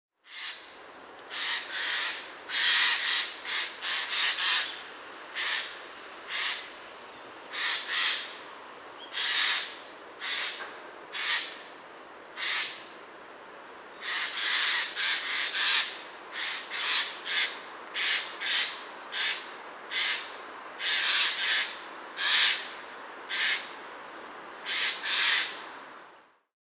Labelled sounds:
Eurasian Jay (Garrulus glandarius)
- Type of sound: call